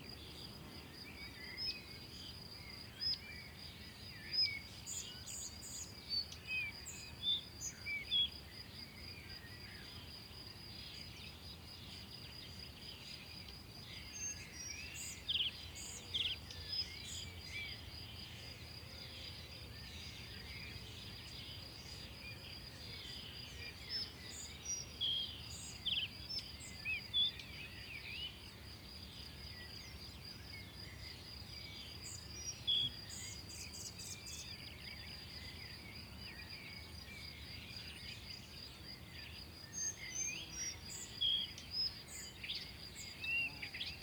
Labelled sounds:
Collared Flycatcher (Ficedula albicollis)